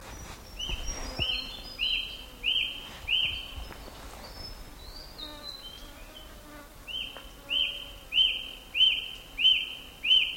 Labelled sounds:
Rusty-breasted Cuckoo (Cacomantis sepulcralis)
- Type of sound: song
- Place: Sulawesi; Lore Lindu NP, above Anaso, Indonesia
- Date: 1999-04-03
- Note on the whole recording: Previously published on AVoCet as AV4895. Certainty: 100%. ID determined by: seen only in flight [Ed.: very close match to XC cuts of this in Sulawesi]. GPS: Xeno-canto